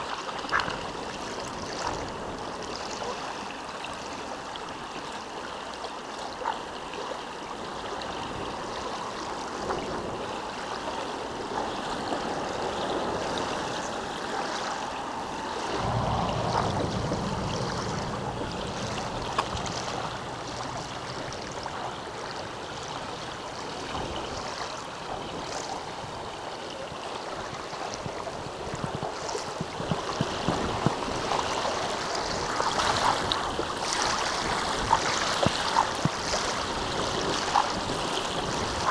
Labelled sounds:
Greater Scaup (Aythya marila)
- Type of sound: call